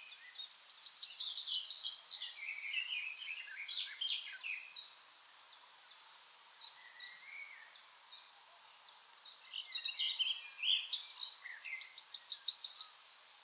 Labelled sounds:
Yellowhammer (Emberiza citrinella)
- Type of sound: song